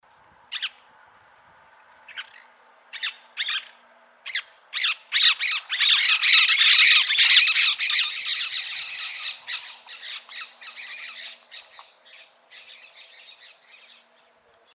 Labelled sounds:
Flame-winged Parakeet (Pyrrhura calliptera)
- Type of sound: call
- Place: Bioandina Reserve, Colombia
- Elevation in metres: 2900
- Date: 2014-03-17